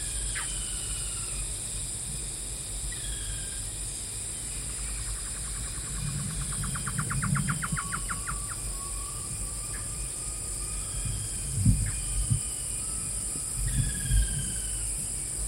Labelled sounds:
Olive-backed Foliage-gleaner (Automolus infuscatus)
- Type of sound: song
- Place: Pantiacolla Lodge, Madre de Dios, Peru
- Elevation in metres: 400
- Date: 1998-09-10 14:00
- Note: Thamnophilus amazonicus? While recording Synallaxis albigularis near the small island of dense vegetation immediately down the Rio Alto Madre De Dios from the Pantiacolla Lodge entrance, I heard a strange (assumed) antshrike sing. I turned to focus on it as it sang the second time and captured this cut of what I would assume is T. amazonicus. If not, then what?